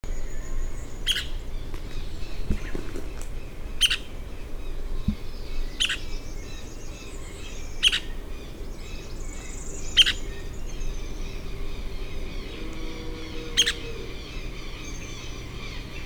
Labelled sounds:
White-spotted Woodpecker (Veniliornis spilogaster)
- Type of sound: call
- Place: São Francisco de Paula, Brazil
- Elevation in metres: 850
- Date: 2002-11-27 10:27
- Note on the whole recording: grounds of Hotel Veraneio Hampel - single bird foraging in various trees